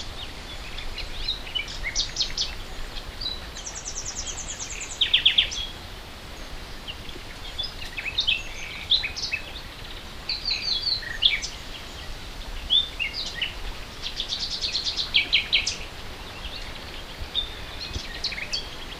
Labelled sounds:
Common Nightingale (Luscinia megarhynchos)
- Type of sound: song